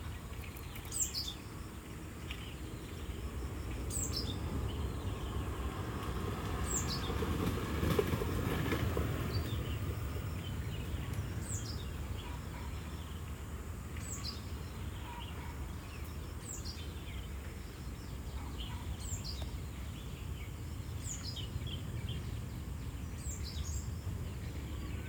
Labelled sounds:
Cinereous Tit (Parus cinereus)
- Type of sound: call
- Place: Datong Village, Meilan District, Haikou, Hainan, China
- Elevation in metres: 10
- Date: 2024-02-03 10:00